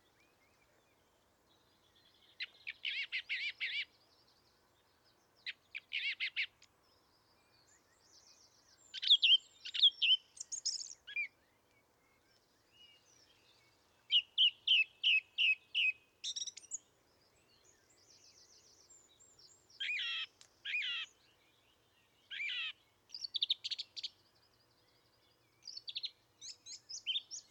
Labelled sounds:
Song Thrush (Turdus philomelos)
- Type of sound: song